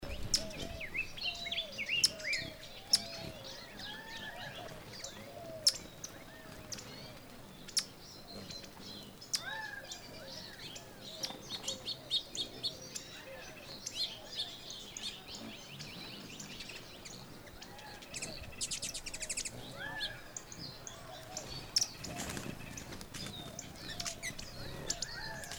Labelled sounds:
Rivoli's Hummingbird (Eugenes fulgens)
- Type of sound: call
- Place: Portal, Arizona, United States
- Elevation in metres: 1400
- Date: 2009-05-29 18:17
- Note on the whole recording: some soft calls in the middle, especially after 0:35.4, are types of interaction call by Magnificent